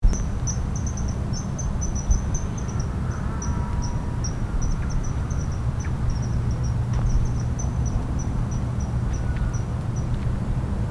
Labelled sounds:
Cerulean Kingfisher (Alcedo coerulescens)
- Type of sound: flight call
- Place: Serangan island (south), Bali, Indonesia
- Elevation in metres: 0
- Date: 2013-10-16 14:30